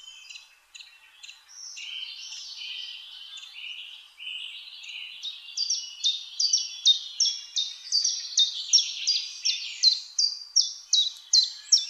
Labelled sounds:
Common Chiffchaff (Phylloscopus collybita)
- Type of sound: song